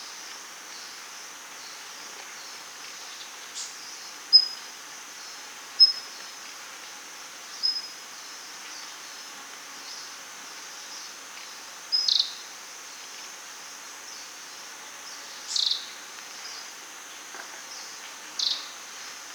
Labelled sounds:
Little Pied Flycatcher (Ficedula westermanni)